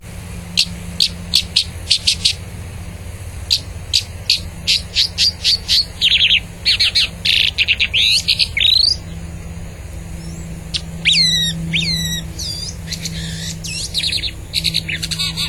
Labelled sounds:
White-banded Mockingbird (Mimus triurus)
- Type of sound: song
- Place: Corralitos-Salto, Argentina
- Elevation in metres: 10
- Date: 2014-09-04 11:00